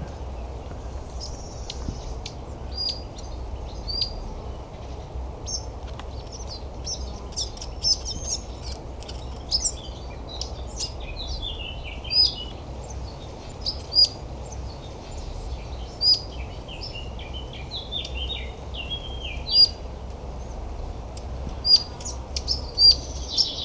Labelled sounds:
Collared Flycatcher (Ficedula albicollis)
- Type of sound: call